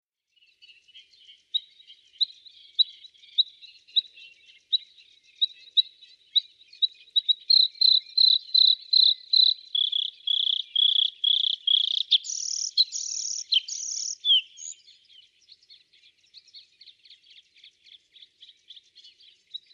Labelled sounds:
Bluethroat (Luscinia svecica)
- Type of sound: song
- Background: (Achtergrond: Kleine Karekiet)
- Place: Uitkerkse polders, West-Vlaanderen, Belgium
- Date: 2007-05-20 06:20